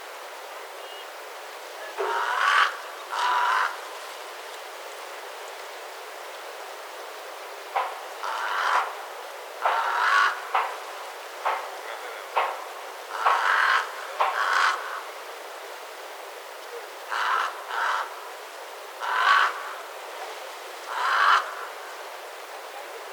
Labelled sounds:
Brown-necked Raven (Corvus ruficollis)
- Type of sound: call